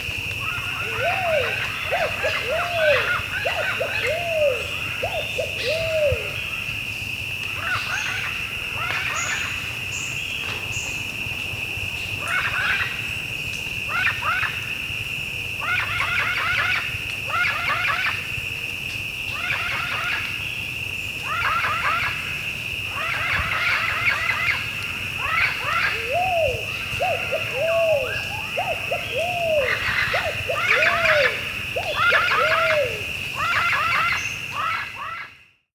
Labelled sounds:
Pale-vented Pigeon (Patagioenas cayennensis)
- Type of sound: song
- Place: Mana Dulce, Cundinamarca, Colombia
- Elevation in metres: 380
- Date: 2020-05-26 09:00